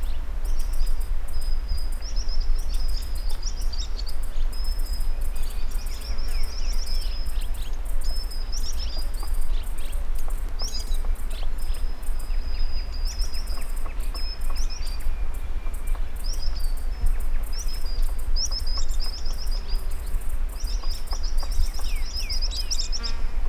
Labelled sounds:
Swallow-winged Puffbird (Chelidoptera tenebrosa)
- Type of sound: song